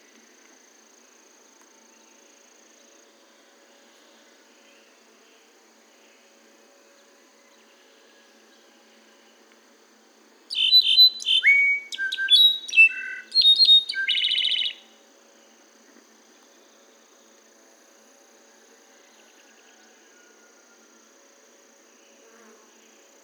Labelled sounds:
Slate-colored Solitaire (Myadestes unicolor)
- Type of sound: song